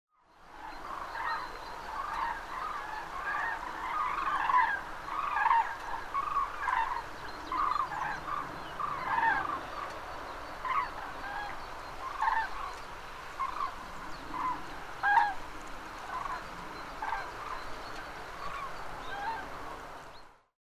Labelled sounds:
Common Crane (Grus grus)
- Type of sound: flight call
- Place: NIDRUM Schwartzberg (near Bütgenbach), Liège, Wallonie, Belgium
- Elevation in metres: 550
- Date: 2021-02-19 10:30
- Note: Groups on migration